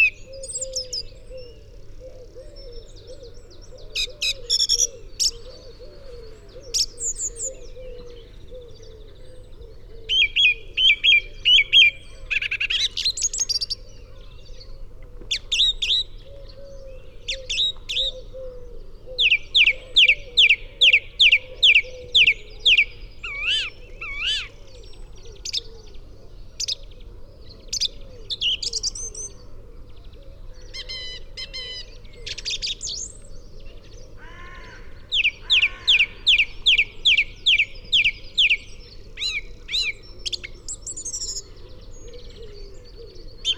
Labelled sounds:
Song Thrush (Turdus philomelos)
- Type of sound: song